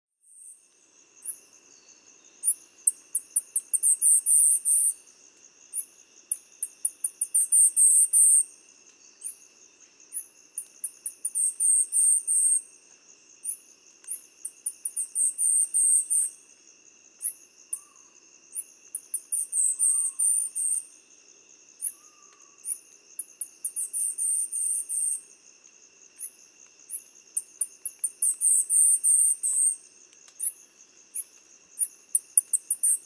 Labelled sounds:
Pectoral Sparrow (Arremon taciturnus)
- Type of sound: song
- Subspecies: taciturnus
- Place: Brownsberg, Brokopondo, Suriname
- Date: 2014-03-18 07:30